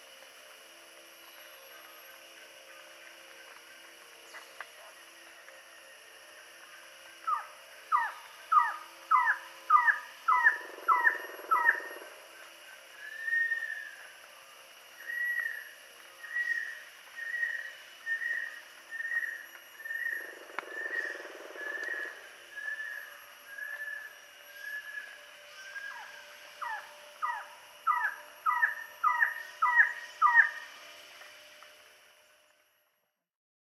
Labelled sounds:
Red-naped Trogon (Harpactes kasumba)